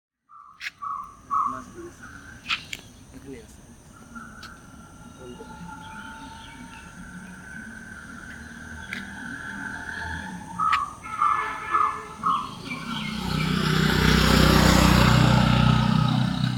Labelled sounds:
Jungle Owlet (Glaucidium radiatum)
- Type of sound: call
- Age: adult
- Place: Matihar Thana (near Rajshahi), Rajshahi District, Rajshahi Division, Bangladesh
- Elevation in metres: 20
- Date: 2021-10-27 07:15